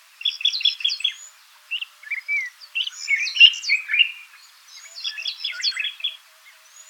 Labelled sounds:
Bar-throated Apalis (Apalis thoracica)
- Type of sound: call
- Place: City of Matlosana, Southern DC, North West, South Africa
- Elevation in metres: 1500
- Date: 2020-03-25 06:30
- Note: Calling from rocky hillside